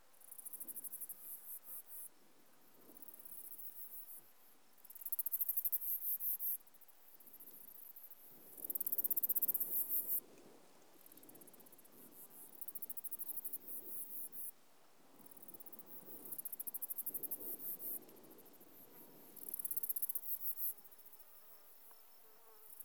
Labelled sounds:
Neocallicrania selligera
- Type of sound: calling song
- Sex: male
- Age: adult
- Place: (Guarda) Sierra da Estrela, above Lagoa do Viriato, W of Penhas da Sade, 2015-07-07 loc.1, Portugal
- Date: 2015-07-07 18:34
- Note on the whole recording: 35°C, possibly subsp. meridionalis